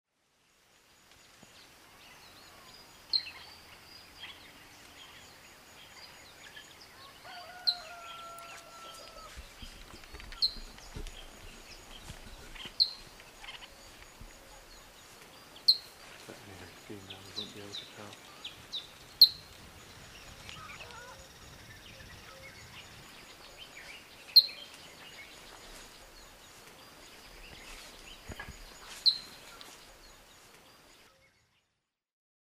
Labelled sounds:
Red-shouldered Cuckooshrike (Campephaga phoenicea)
- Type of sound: call
- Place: Kavirondo Escarpment, Kenya
- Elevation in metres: 1450
- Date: 2012-02-18 09:30
- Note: Not visually distinguished from Black Cuckooshrike C. flava but calls are a close match for those of Red-shouldered (available online at AVOCET) and not Black Cuckooshrike